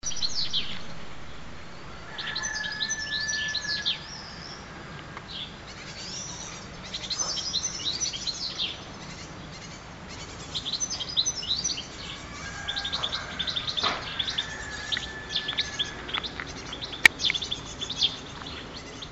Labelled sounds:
European Goldfinch (Carduelis carduelis)
- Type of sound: call, flight call, song
- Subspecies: volgensis
- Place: Stemasy, Russian Federation
- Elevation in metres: 116
- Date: 2012-07-19